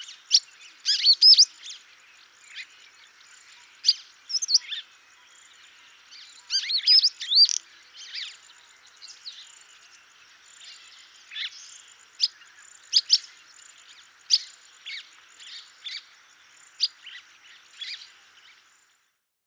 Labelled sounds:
Wire-tailed Swallow (Hirundo smithii)
- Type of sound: song